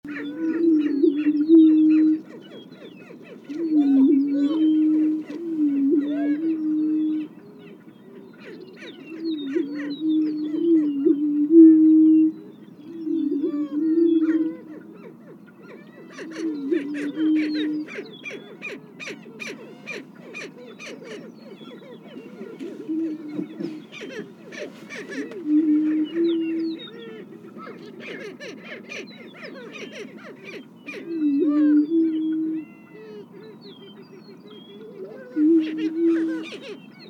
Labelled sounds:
Greater Prairie Chicken (Tympanuchus cupido)
- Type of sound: call, song
- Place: Prairie Ridge State Natural Area, Jasper County, Illinois, United States
- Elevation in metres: 170
- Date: 2022-03-25 06:37
- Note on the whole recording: Lekking males